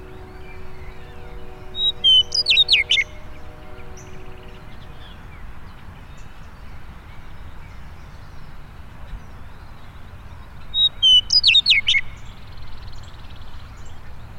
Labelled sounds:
Western Meadowlark (Sturnella neglecta)
- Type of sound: song